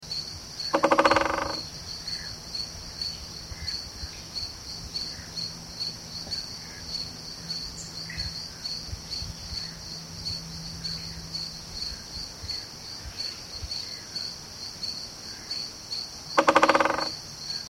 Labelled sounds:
Guayaquil Woodpecker (Campephilus gayaquilensis)
- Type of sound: drumming
- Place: Buenaventura Reserve, El Oro, Ecuador
- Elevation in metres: 530
- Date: 2006-01-04 15:20
- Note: About 1km above Umbrellabird Lodge